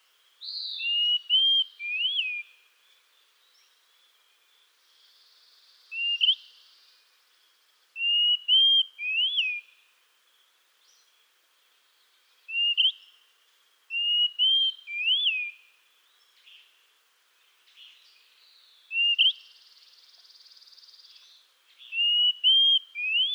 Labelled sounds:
Greater Pewee (Contopus pertinax)
- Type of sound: song